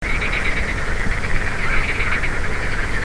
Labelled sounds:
Black-crowned Night Heron (Nycticorax nycticorax)
- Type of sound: flight call
- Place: Bielinek, Western Pomerania, Poland
- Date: 2012-06-23 23:30
- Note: Night migrating call over Odra river